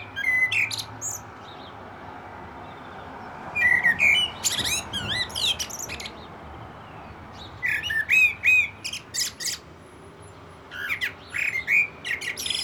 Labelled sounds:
Common Blackbird (Turdus merula)